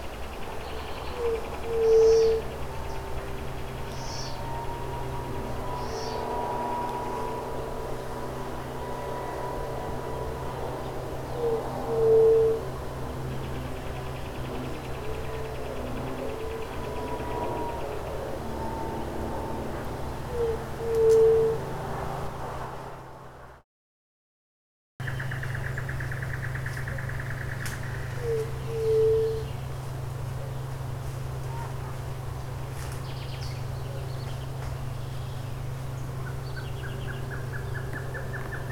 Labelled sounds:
White-tipped Dove (Leptotila verreauxi)
- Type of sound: song